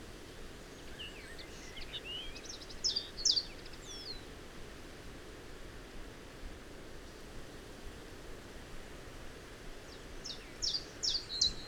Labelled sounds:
Common Chiffchaff (Phylloscopus collybita)
- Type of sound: song